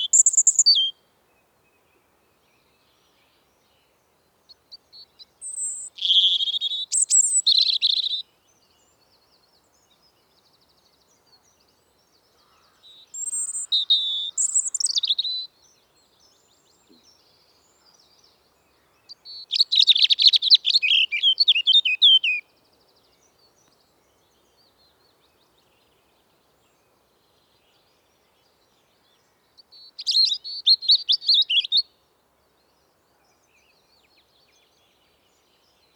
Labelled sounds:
European Robin (Erithacus rubecula)
- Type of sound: song